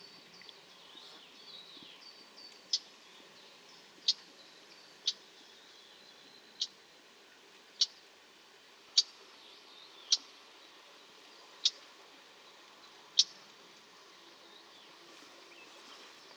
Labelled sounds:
Blyth's Reed Warbler (Acrocephalus dumetorum)
- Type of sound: call
- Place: Tähtvere Parish, Tartu maakond, Estonia
- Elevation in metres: 30
- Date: 2020-07-04 22:00